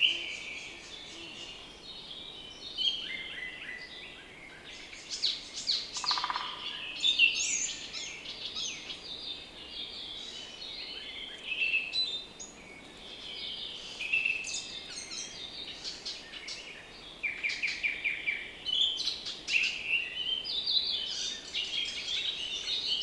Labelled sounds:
Icterine Warbler (Hippolais icterina)